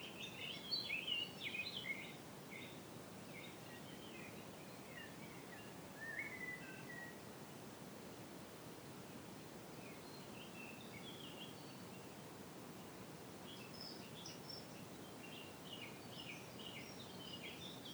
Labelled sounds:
Eurasian Blackcap (Sylvia atricapilla)
- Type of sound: song